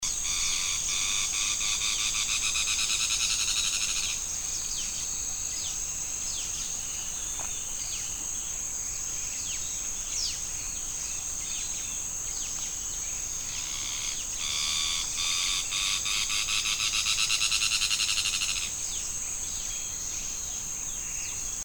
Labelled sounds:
Fire-tufted Barbet (Psilopogon pyrolophus)
- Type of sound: song
- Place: Bukit Fraser, border of Pahang and Selangor, Malaysia
- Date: 2010-06-05 17:40
- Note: Along New Road